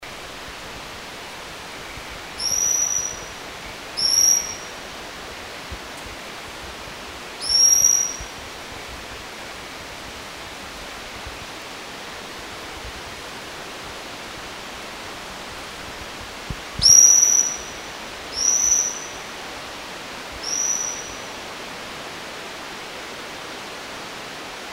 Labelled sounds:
Bornean Whistling Thrush (Myophonus borneensis)
- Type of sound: song
- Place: Mount Kinabalu, Mesilau Sector, Sabah, Borneo, Malaysia
- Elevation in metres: 1950
- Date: 2009-08-15
- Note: Whistle song, first passerine of the day an hour before first light